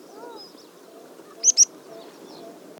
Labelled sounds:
Water Pipit (Anthus spinoletta)
- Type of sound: call
- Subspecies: blakistoni
- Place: Bayankhongorijn Khukh Nuur peak, Mongolia
- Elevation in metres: 3100
- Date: 2013-05-31 21:30
- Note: seems to utter double-syllable versions of the flight call when to take off